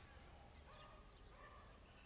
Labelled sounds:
Common Firecrest (Regulus ignicapilla)
- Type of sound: song
- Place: Sorgente del Cantaro, Rieti, Provincia di Rieti, Lazio, Italy
- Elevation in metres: 400
- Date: 2020-04-27 19:00
- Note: Could be Regulus ignicapilla? Edit: resolved as Regulus ignicapilla